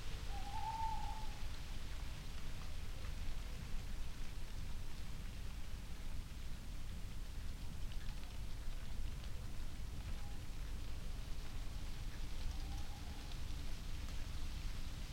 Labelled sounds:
Tawny Owl (Strix aluco)
- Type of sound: call